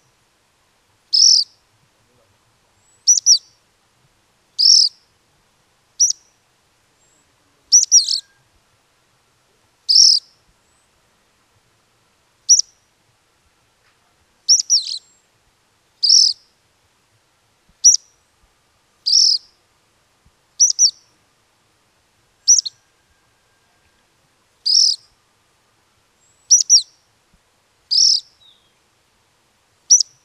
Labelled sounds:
Black Phoebe (Sayornis nigricans)
- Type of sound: song